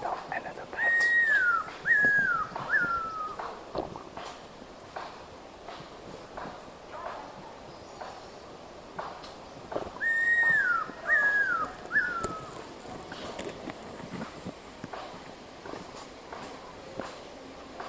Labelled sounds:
Cuckoo Roller (Leptosomus discolor)
- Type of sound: call